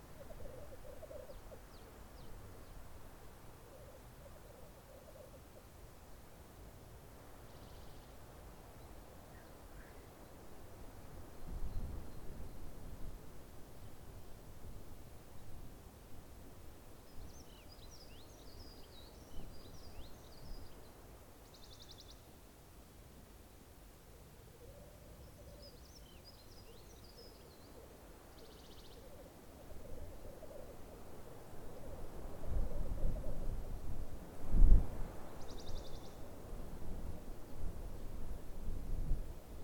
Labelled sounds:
Black Grouse (Lyrurus tetrix)
- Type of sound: song